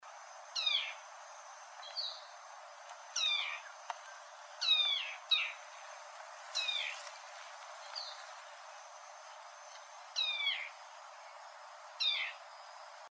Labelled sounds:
Coraya Wren (Pheugopedius coraya)
- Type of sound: call
- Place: Finca El Danubio, Morelia (Caquetá), Colombia
- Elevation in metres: 400
- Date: 2020-10-17 09:30